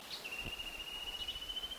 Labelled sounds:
Trilling Gnatwren (Ramphocaenus melanurus)
- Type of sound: song
- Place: Cresta Montosa, Chinandega Department, Nicaragua
- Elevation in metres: 220
- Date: 2016-03-31 11:00